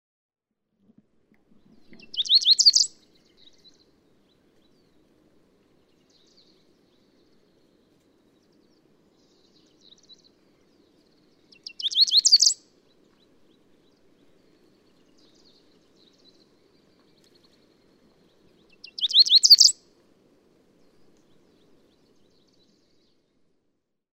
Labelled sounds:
Cinnamon-breasted Bunting (Emberiza tahapisi)
- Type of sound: song
- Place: Wadi Darbat, Dhofar, Oman
- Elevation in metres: 280
- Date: 2014-01-04 09:51
- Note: Individual singing in mid strata of riverine forest. Warm and sunny weather with light winds. Recording Equipment: Telinga Pro 7 Stereo Dat Mic, Sounddevices 702